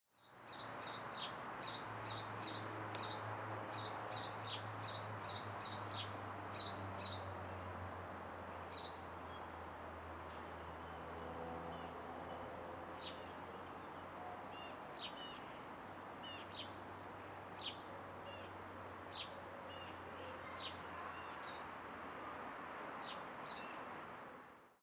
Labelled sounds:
House Sparrow (Passer domesticus)
- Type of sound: call, song
- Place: Aubagne, Bouches-du-Rhône, Provence-Alpes-Côte d'Azur, France
- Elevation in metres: 110
- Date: 2015-04-06 11:30